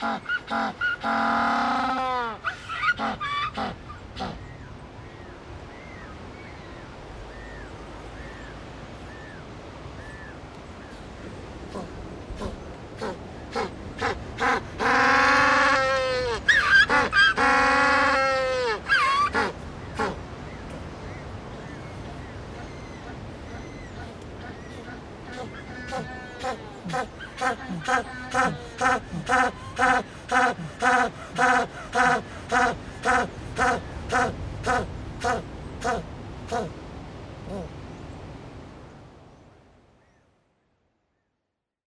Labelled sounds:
African Penguin (Spheniscus demersus)
- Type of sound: song